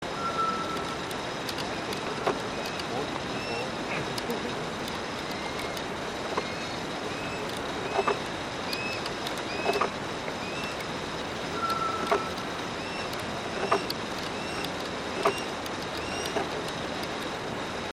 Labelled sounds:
White-breasted Hawk (Accipiter chionogaster)
- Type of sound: begging call
- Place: Parque Nacional Montecristo, Cantón San Jose Ingenio, Metapan, Santa Ana, El Salvador
- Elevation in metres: 1000
- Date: 2013-05-21 07:30